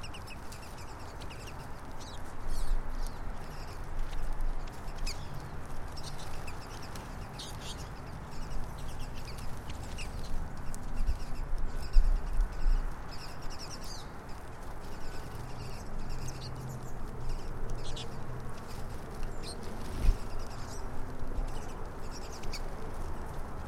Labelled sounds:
Pine Siskin (Spinus pinus)